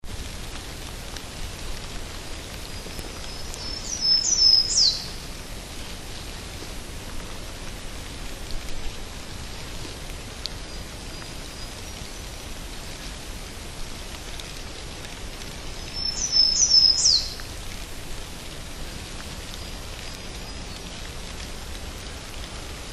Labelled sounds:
Townsend's Warbler (Setophaga townsendi)
- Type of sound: song
- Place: East Sooke Park, Vancouver Island, British Columbia, Canada
- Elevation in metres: 100
- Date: 2011-05-06 08:00